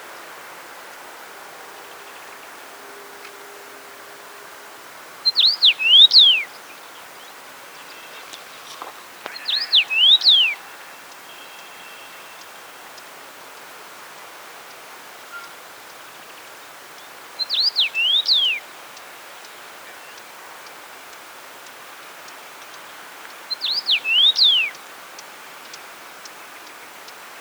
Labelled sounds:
Common Rosefinch (Carpodacus erythrinus)
- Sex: male
- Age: adult
- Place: Velsen-Noord, Velsen, North Holland, Netherlands
- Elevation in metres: 10
- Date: 1983-06-10 17:30